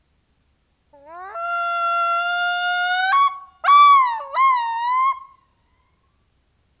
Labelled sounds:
Yellow-billed Loon (Gavia adamsii)
- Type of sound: song
- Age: adult
- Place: near 'Island Lake', North Slope, Alaska, United States
- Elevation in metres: 900
- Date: 2023-06-17 06:30